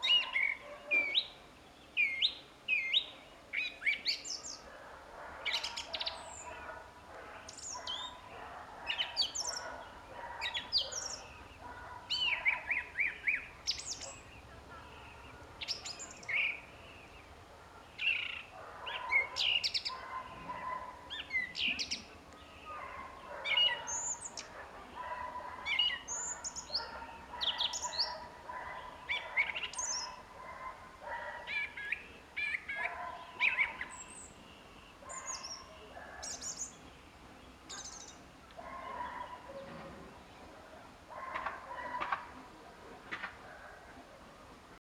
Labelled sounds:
Song Thrush (Turdus philomelos)
- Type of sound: song